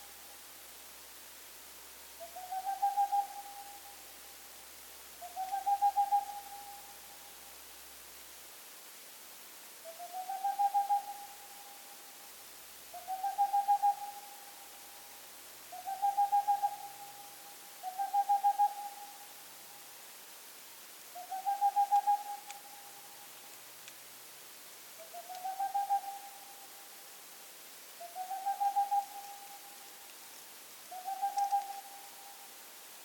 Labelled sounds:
Boreal Owl (Aegolius funereus)
- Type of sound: song